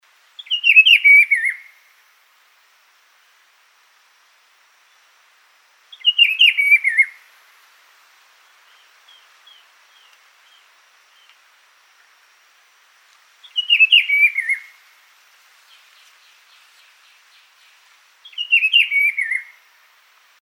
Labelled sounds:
Black-billed Peppershrike (Cyclarhis nigrirostris)
- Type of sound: song
- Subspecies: nigrirostris
- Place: RNA Las Tangaras, Choco, Colombia
- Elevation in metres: 1700
- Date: 2013-03-25